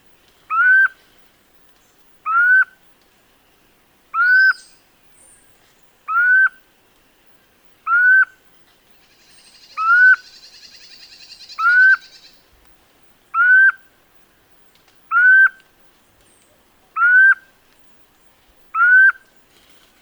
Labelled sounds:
White-faced Nunbird (Hapaloptila castanea)
- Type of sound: song